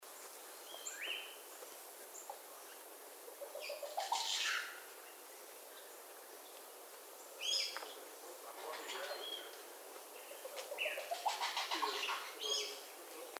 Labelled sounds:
Dusky-green Oropendola (Psarocolius atrovirens)
- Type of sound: song
- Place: Miguelito Pipeline Rd., Cochabamba dept., Bolivia
- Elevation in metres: 1700
- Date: 2007-07-09 10:30
- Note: Natural song from an unseen bird in humid subtropical forest